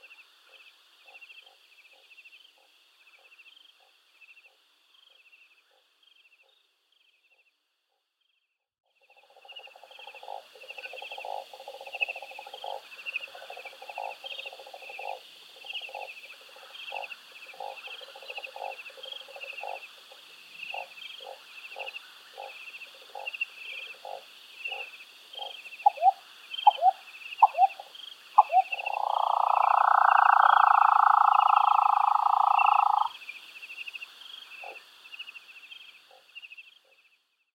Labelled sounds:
Rufous-cheeked Nightjar (Caprimulgus rufigena)
- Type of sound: call
- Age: adult
- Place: City of Matlosana (near Klerksdorp), Southern DC, North West, South Africa
- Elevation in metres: 1400
- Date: 2022-01-15 04:30
- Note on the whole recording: Bird calling from the ground. Against steep hill with good thorn tree covering